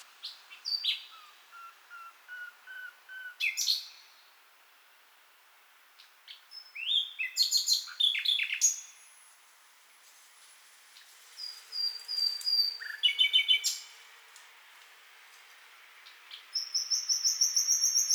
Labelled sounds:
Common Nightingale (Luscinia megarhynchos)
- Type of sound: song